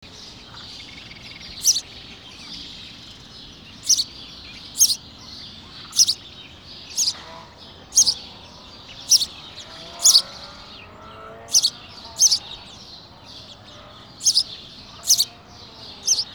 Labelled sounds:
Italian Sparrow (Passer italiae)
- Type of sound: call
- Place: Borgo, Haute-Corse, Corsica, France
- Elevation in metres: 0
- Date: 2001-03-23 10:00